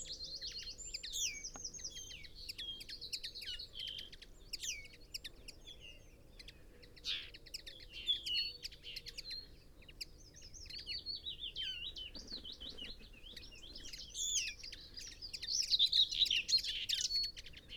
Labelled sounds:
Common Linnet (Linaria cannabina)
- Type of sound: song